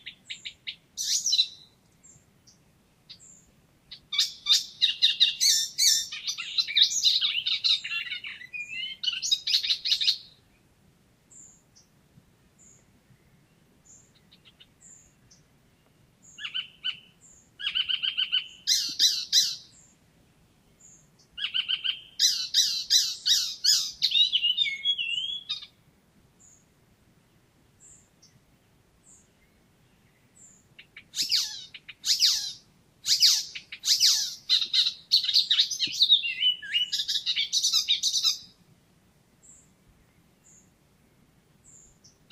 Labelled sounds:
Icterine Warbler (Hippolais icterina)
- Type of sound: song